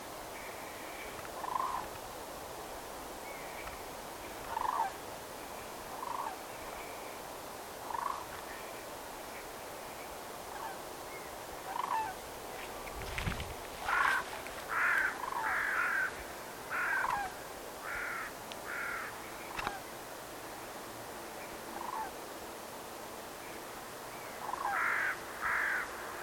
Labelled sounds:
Common Crane (Grus grus)
- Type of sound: flight call
- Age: adult
- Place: Črna vas, Ljubljansko barje, Ljubljana, Slovenia
- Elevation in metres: 280
- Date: 2023-03-07 16:30
- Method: in the hand
- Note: Flock (4 ex.)